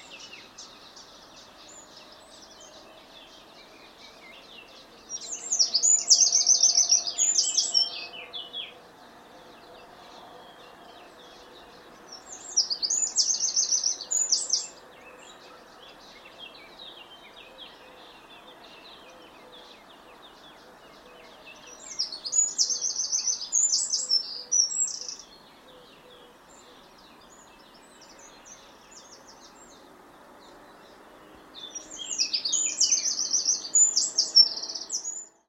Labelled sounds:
Eurasian Wren (Troglodytes troglodytes)
- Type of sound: song